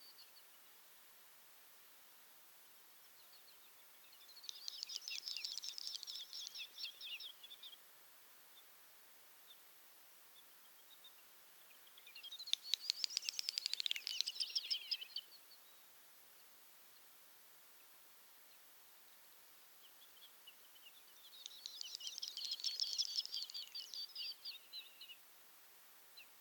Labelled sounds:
Great Snipe (Gallinago media)
- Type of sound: song